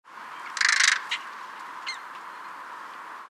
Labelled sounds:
Hooded Crow (Corvus cornix)
- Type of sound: alarm call
- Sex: male
- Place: Warszawa, Warszawa, mazowieckie, Poland
- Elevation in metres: 80
- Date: 2015-02-15 13:50
- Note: On feeding Peregrine